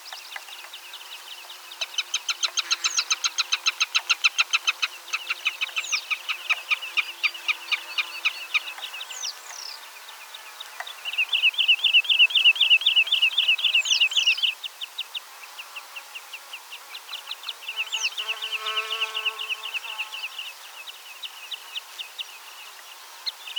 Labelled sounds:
Wood Sandpiper (Tringa glareola)
- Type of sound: song